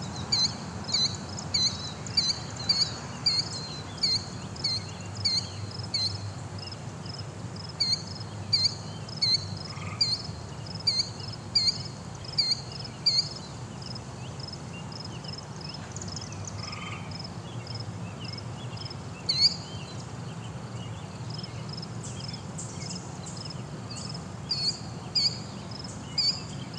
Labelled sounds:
Killdeer (Charadrius vociferus)